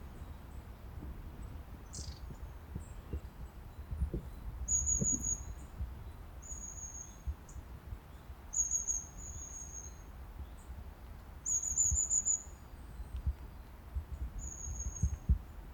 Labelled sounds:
Long-tailed Tit (Aegithalos caudatus)
- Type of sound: call
- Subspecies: europaeus
- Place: Selwerderhof, Groningen, Groningen, Netherlands
- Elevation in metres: 10
- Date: 2021-10-07 13:30